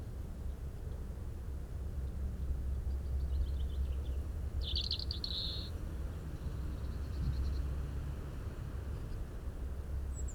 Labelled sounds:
European Robin (Erithacus rubecula)